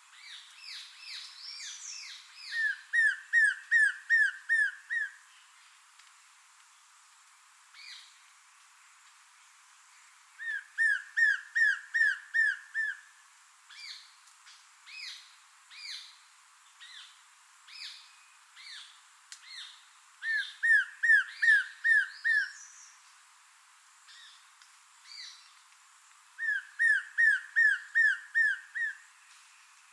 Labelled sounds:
White-bearded Antshrike (Biatas nigropectus)
- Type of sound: song